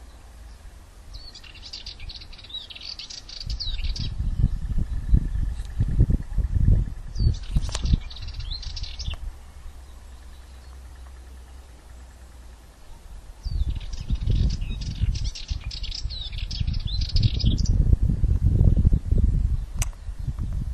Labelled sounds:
Sardinian Warbler (Curruca melanocephala)
- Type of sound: song